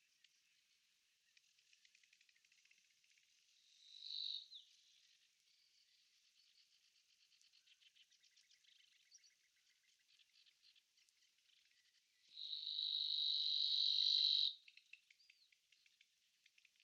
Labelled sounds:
Savi's Warbler (Locustella luscinioides)
- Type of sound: song